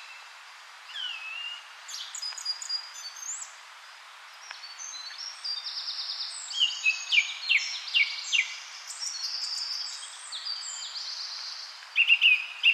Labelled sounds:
Song Thrush (Turdus philomelos)
- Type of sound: song